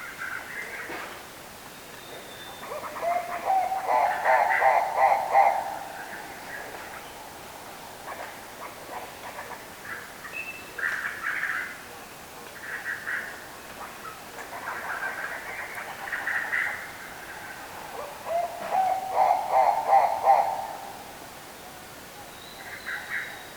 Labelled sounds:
Livingstone's Turaco (Tauraco livingstonii)
- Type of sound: song